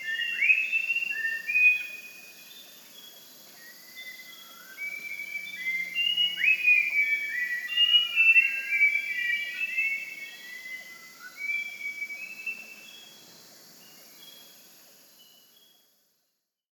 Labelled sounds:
Rufous-crowned Babbler (Malacopteron magnum)
- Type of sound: song